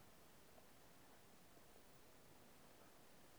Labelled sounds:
Macpherson's Striped Bush-cricket (Odontura macphersoni)
- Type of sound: calling song
- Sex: male
- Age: adult
- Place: (Extremadura - Cáceres); Puerto del Piornal, above Garganta da Olla, 2016-07-04 loc 1, Spain
- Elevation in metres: 1271
- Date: 2016-07-07
- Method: studio recording